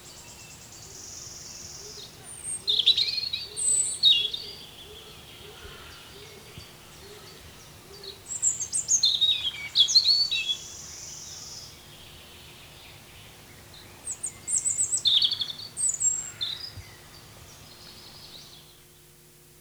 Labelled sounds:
European Robin (Erithacus rubecula)
- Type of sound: song